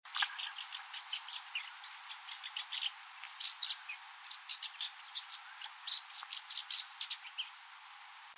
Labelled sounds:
Manchurian Reed Warbler (Acrocephalus tangorum)
- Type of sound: song
- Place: Tambon Kui Nuea, Amphoe Kui Buri, Chang Wat Prachuap Khiri Khan, Thailand
- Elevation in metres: 0
- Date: 2018-04-21 16:00